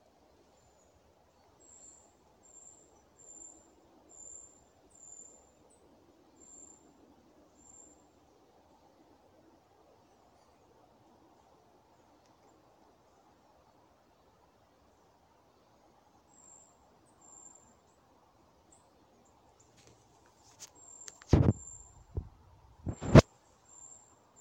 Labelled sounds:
Eurasian Treecreeper (Certhia familiaris)
- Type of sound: call, song
- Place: Divoševci, Općina Velika Kopanica, Brod-Posavina County, Croatia
- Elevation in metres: 90
- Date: 2021-11-20 09:19